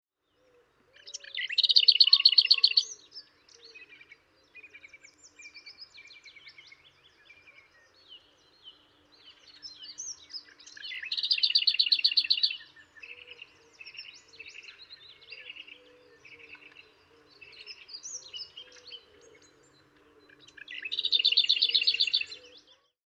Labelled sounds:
Lesser Whitethroat (Curruca curruca)
- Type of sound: song
- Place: Breskens, Zeeland, Netherlands
- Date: 2009-04-11 05:50